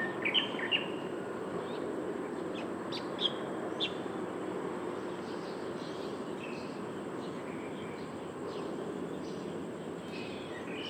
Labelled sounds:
Black Bulbul (Hypsipetes leucocephalus)
- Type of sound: song